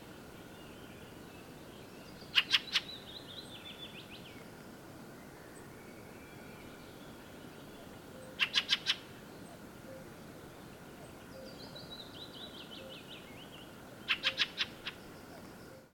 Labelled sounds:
Fieldfare (Turdus pilaris)
- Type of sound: song